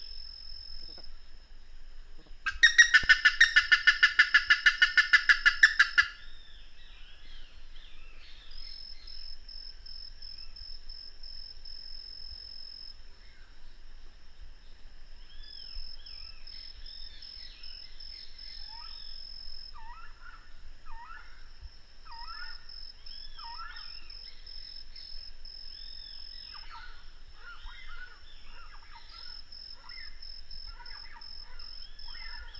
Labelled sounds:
Plumbeous Ibis (Theristicus caerulescens)
- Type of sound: song
- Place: Barba Azul Nature Reserve, Beni, Bolivia
- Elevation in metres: 160
- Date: 2015-07-20 06:18
- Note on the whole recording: In crown of sparsely leaved tree at forest edge at Biological Station. Audible wing beats at 1:49, bird flying off, circling around, and perching nearby again